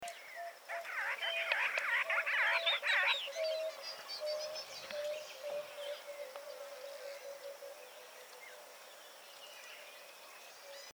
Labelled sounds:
Hildebrandt's Starling (Lamprotornis hildebrandti)
- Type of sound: call
- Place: Lake Manyara NP various locations, Babati, Arusha Region, Tanzania
- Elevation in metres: 1000
- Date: 2017-10-31 12:18